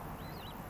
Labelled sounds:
Caspian Tern (Hydroprogne caspia)
- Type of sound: nocturnal flight call
- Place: Aéroport Chambéry Savoie Mont Blanc (near La Motte-Servolex), Savoie, Auvergne-Rhône-Alpes, France
- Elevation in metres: 240
- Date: 2021-09-02 22:00
- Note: Looks like charadrius hiaticula, but i'm not certain, there is a strange part in the sonogram